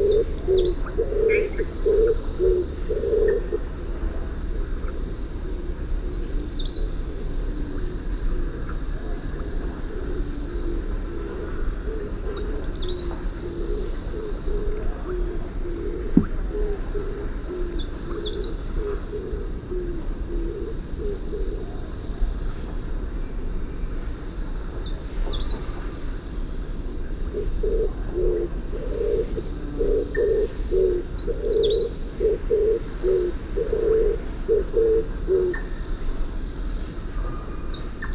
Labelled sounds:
Oriental Turtle Dove (Streptopelia orientalis)
- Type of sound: song